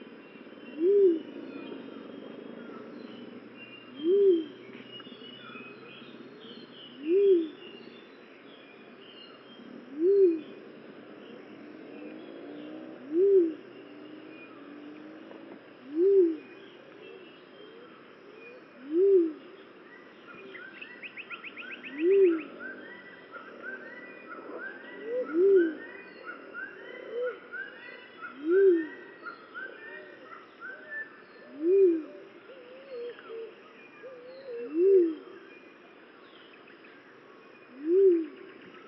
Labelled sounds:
Banded Fruit Dove (Ptilinopus cinctus)
- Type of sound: song
- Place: Alor Selatan, Kabupaten Alor, Nusa Tenggara Timur, Indonesia
- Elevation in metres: 1100
- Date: 2017-06-17 07:00